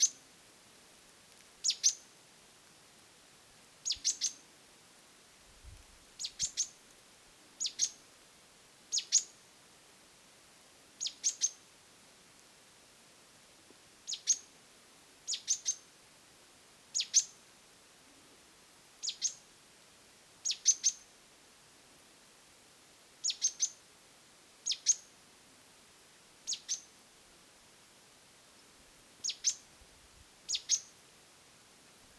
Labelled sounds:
Great Tit (Parus major)
- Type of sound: song